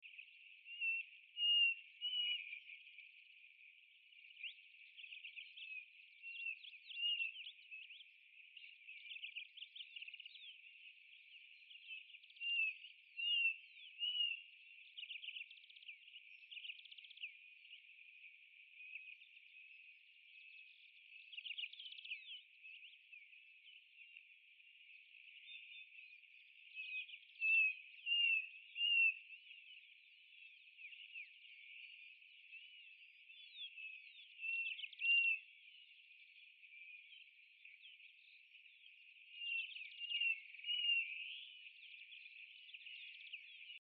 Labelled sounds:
Brushland Tinamou (Nothoprocta cinerascens)
- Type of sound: call
- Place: Santa Barbara, Jujuy, Argentina
- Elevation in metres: 550
- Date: 2018-11-15 08:30
- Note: Microfono Sennheiser ME66 + K6 (Rycote Grip+Windscreen) Grabadora Marantz PDM 661